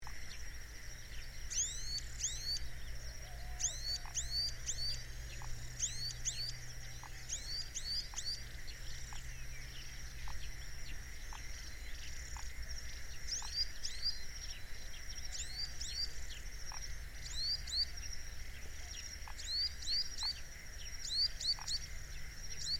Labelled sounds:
Winding Cisticola (Cisticola marginatus)
- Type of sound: song
- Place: Bugisi, Shinyanga region, Tanzania
- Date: 2008-02-24